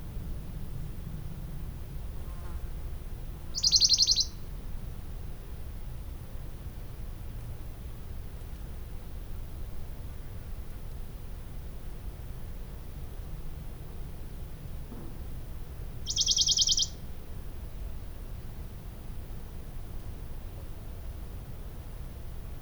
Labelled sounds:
Western Bonelli's Warbler (Phylloscopus bonelli)
- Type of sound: song